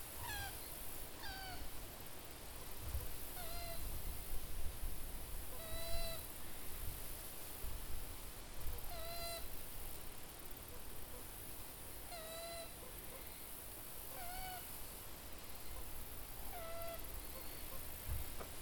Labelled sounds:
Common Gallinule (Gallinula galeata)